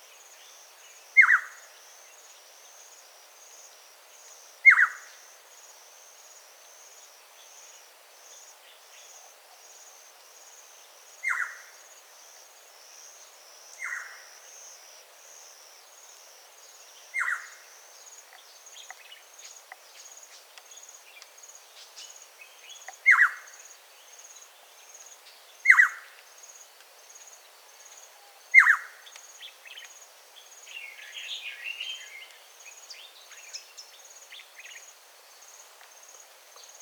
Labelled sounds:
Yellow-crowned Gonolek (Laniarius barbarus)
- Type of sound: song